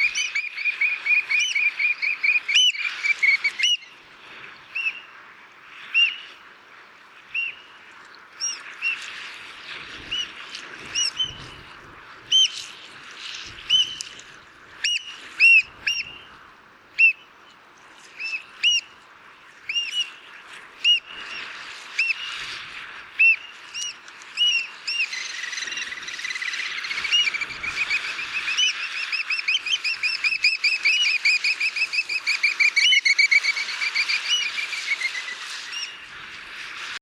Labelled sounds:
Blackish Oystercatcher (Haematopus ater)
- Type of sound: call